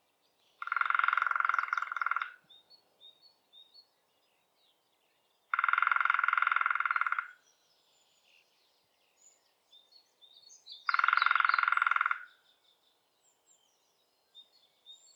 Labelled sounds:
Lesser Spotted Woodpecker (Dryobates minor)
- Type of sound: drumming